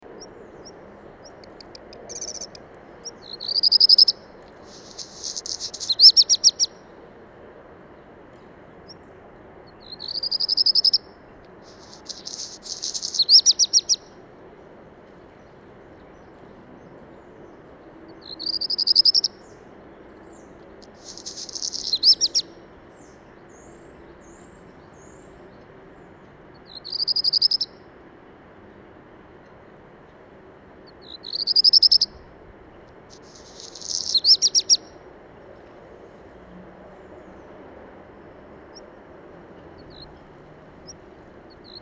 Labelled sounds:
Black Redstart (Phoenicurus ochruros)
- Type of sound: call, song
- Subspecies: gibraltariensis
- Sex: male
- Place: Savigny-sur-Orge, Essonne, Île-de-France, France
- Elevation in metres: 50
- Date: 2016-04-06 12:00
- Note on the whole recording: Same bird than XC310946. Classical song but also few calls